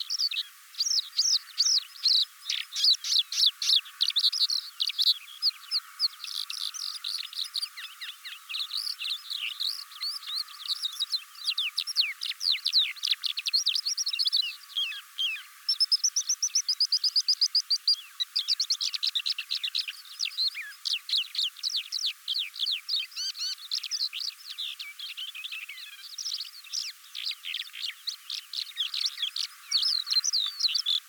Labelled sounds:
White-winged Lark (Alauda leucoptera)
- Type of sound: song